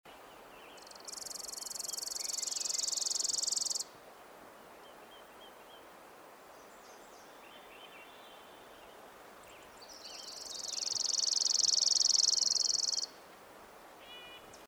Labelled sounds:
Chipping Sparrow (Spizella passerina)
- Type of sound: song
- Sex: male
- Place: Bush Arm, Kinbasket Lake, Columbia-Shuswap, British Columbia, Canada
- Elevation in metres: 750
- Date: 2017-06-22 12:30